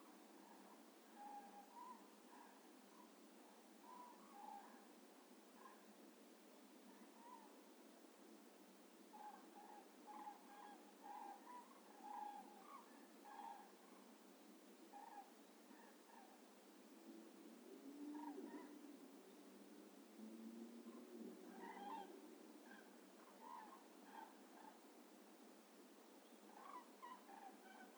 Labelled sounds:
Common Crane (Grus grus)
- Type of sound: flight call